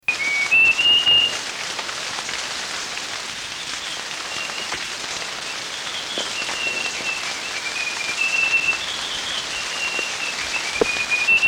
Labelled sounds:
Russet-crowned Warbler (Myiothlypis coronata)
- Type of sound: song
- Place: Podocarpus National Park, Ecuador